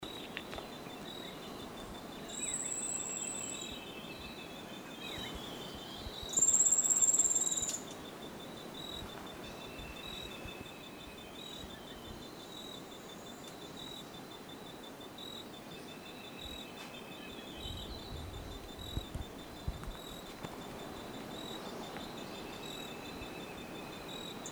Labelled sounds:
Olivaceous Piculet (Picumnus olivaceus)
- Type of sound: song
- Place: Campo Verde, Tumbes, Peru
- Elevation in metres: 550
- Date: 2009-06-18 06:55
- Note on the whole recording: Natural song from unseen pair sitting at edge of gap about 8m up in humid forest